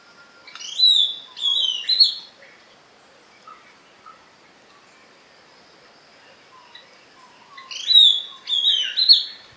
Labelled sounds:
Ringed Antpipit (Corythopis torquatus)
- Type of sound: song
- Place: Araguaína, State of Tocantins Campus UFT, Brazil
- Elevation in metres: 260
- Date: 2019-07-18 6:58